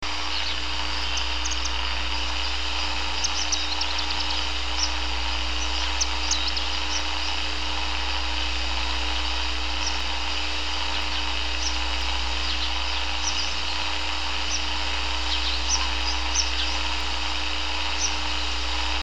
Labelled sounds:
White-crested Tyrannulet (Serpophaga subcristata)
- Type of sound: song
- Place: Sítio Pitombeira, Feira Nova, state of Pernambuco, Brazil
- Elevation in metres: 146
- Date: 2005-11-06 5:30